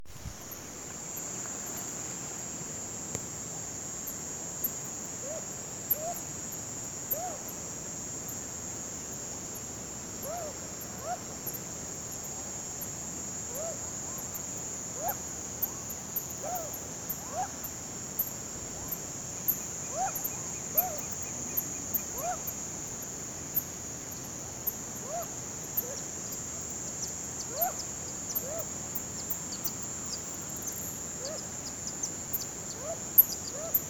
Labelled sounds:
South American Painted-snipe (Nycticryphes semicollaris)
- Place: La Capital Department, Santa Fe, Argentina
- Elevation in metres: 20
- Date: 2020-10-16 19:30
- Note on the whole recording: 3 individuos alimentándose entre falso junco (Schoenoplectus californicus), permitieron acercase a 2 m sin volar. Finalizando el crepúsculo comenzaron a vocalizar, se observo 1 de los individuos acompañando la vocalización con un movimiento de cabeza. En el minuto (1:26) responden a individuos que estaban mas alejados